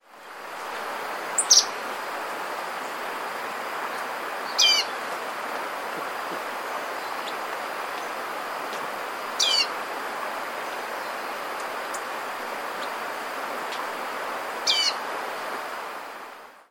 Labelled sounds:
Orange-bellied Euphonia (Euphonia xanthogaster)
- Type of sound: call
- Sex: male
- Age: adult
- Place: Memorias del Bosque, Alejandría, Antioquia, Colombia
- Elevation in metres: 1700
- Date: 2020-04-19 06:54